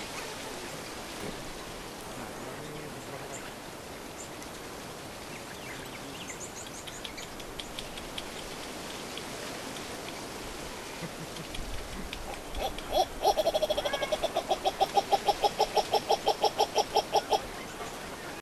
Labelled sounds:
Ruspoli's Turaco (Menelikornis ruspolii)
- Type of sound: song